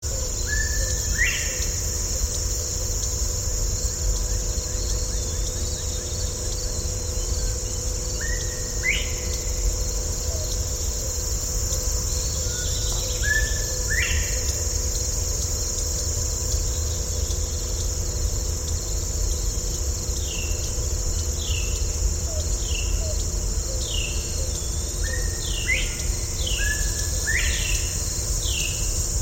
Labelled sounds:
Northern Bobwhite (Colinus virginianus)
- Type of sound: song
- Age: adult
- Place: Rock Bridge (near Columbia), Boone County, Missouri, United States
- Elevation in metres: 170
- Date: 2020-08-15 05:26
- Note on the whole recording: Two birds calling from either side of the gravel road. Recorded with Voice Record Pro on iPhone7, normalized to -3dB and converted to mp3. Beginning and end trimmed to remove noises by the recordist but otherwise no modifications